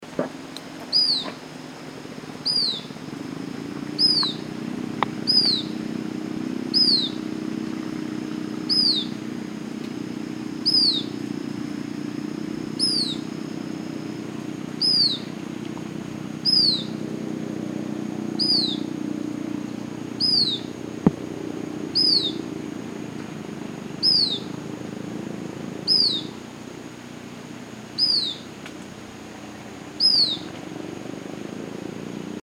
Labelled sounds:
Cinnamon Neopipo (Neopipo cinnamomea)
- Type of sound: song
- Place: Mâncio Lima, State of Acre, Brazil
- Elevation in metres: 360
- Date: 2019-05-13 07:00